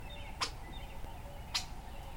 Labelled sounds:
Holub's Golden Weaver (Ploceus xanthops)
- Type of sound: call
- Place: Manyoni, Singida, Tanzania
- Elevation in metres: 1400
- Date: 2014-07-21 07:30